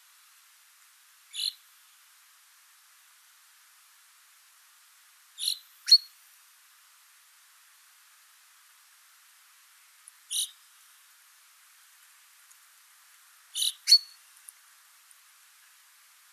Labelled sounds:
Common Chaffinch (Fringilla coelebs)
- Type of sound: call